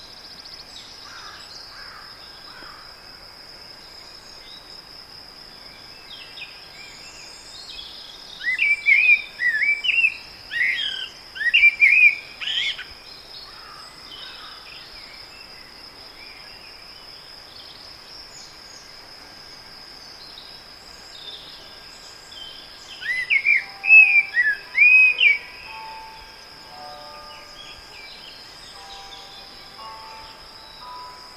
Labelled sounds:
Common Blackbird (Turdus merula)
- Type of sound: song